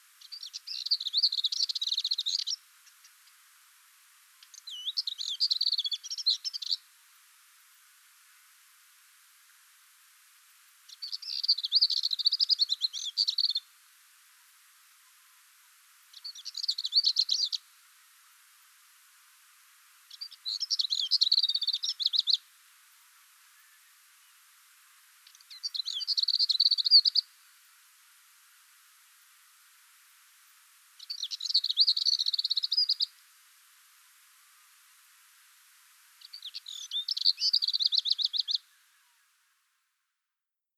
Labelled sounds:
Marmora's Warbler (Curruca sarda)
- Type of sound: song